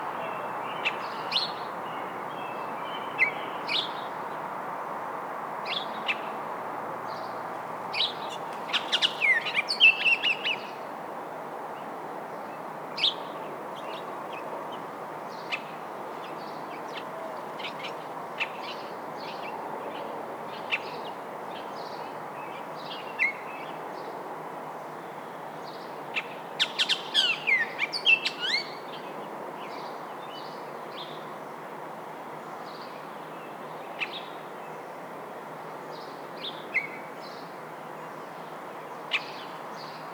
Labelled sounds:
Bullock's Oriole (Icterus bullockii)
- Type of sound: call, song
- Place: Arvada, Jefferson County, Colorado, United States
- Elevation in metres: 1700
- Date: 2014-05-26 06:00